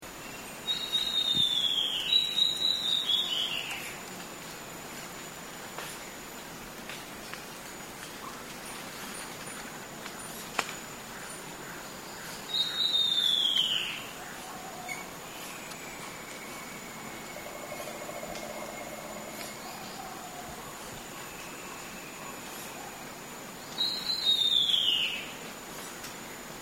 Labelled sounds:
Southern Chestnut-tailed Antbird (Sciaphylax hemimelaena)
- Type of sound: duet, song
- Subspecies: pallens
- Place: Flor d'Oro, Noel Kempff Mercado NP, Santa Cruz, Bolivia
- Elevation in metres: 200
- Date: 1994-03-09 7:30
- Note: A pair. Swamp trail. In the forest